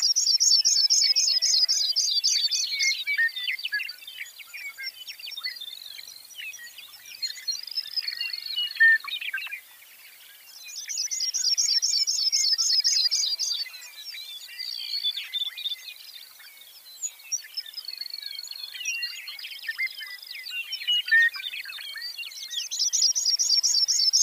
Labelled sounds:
Sprague's Pipit (Anthus spragueii)
- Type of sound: flight song